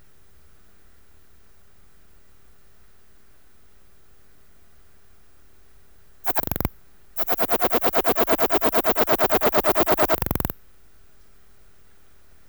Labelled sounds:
Platycleis affinis
- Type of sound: calling song
- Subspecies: affinis
- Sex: male
- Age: adult
- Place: Cap Romarin bei Port-de-Nouvelle bei Sigean, France
- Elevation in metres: 10
- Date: 1980-09-26
- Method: studio recording
- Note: Filename: plaf8005_125.wav; light: position-detection lamp; tape no.: R80-7